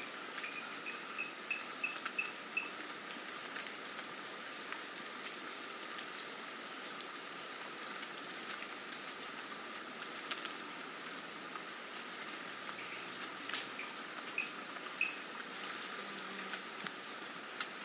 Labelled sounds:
Cinnamon Flycatcher (Pyrrhomyias cinnamomeus)
- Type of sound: song